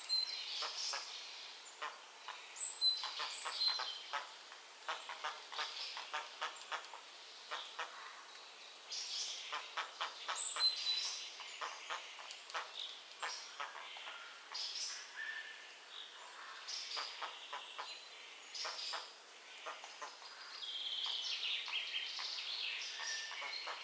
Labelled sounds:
Grey Heron (Ardea cinerea)